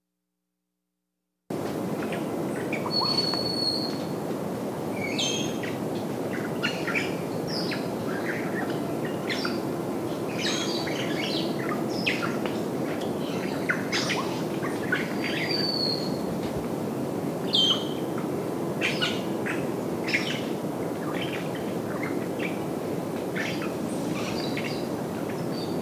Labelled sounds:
Red-bellied Grackle (Hypopyrrhus pyrohypogaster)
- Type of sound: call, song
- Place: PNN Picachos, Guayabal, San vicente del Caguán, Caquetá, Colombia
- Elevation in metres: 1300